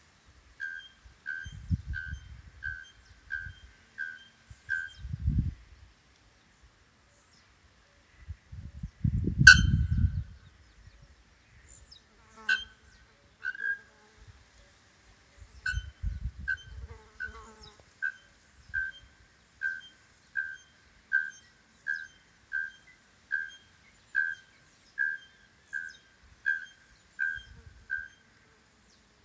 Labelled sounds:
Bare-throated Bellbird (Procnias nudicollis)
- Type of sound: song
- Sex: male
- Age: adult
- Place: Olímpia, São Paulo, Brazil
- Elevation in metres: 460
- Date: 2020-12-27 11:32